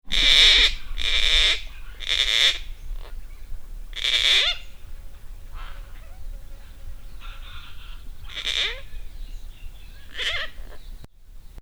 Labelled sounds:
Gang-gang Cockatoo (Callocephalon fimbriatum)
- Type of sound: call
- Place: Wentworth Falls, New South Wales, Australia
- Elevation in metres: 850
- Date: 2015-06-14 09:30
- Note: Three birds present. Single bird calling